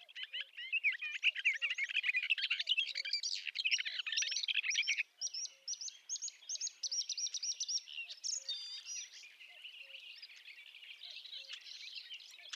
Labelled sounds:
Booted Warbler (Iduna caligata)
- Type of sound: song